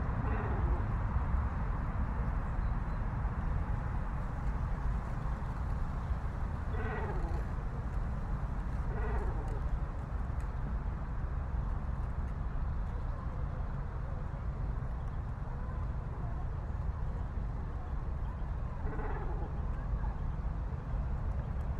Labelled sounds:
Great Cormorant (Phalacrocorax carbo)
- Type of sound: call
- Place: Genneper Parken, Eindhoven, Noord-Brabant, Netherlands
- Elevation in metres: 20
- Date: 2021-09-22 12:49